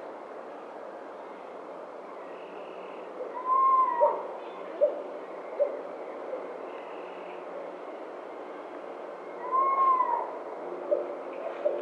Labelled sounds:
Mottled Owl (Strix virgata)